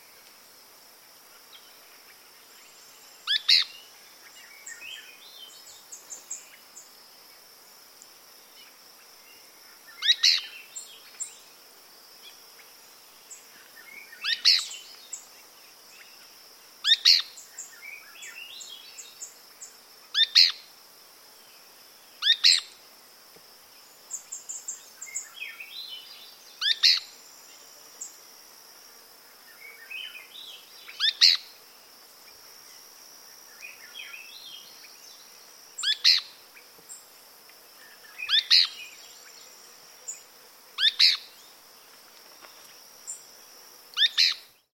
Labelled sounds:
Pale-breasted Spinetail (Synallaxis albescens)
- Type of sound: song